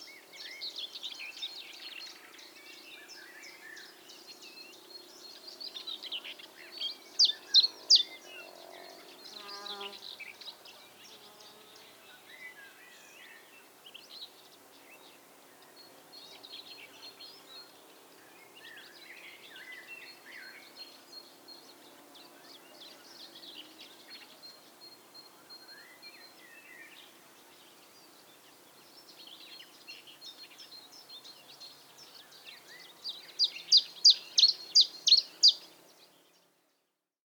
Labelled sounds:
Common Chiffchaff (Phylloscopus collybita)
- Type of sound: song